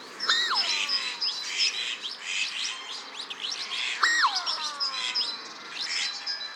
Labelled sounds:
Ringed Teal (Callonetta leucophrys)
- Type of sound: call
- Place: La Celle-les-Bordes, Yvelines, Île-de-France, France
- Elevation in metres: 130
- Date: 2020-01-25 13:00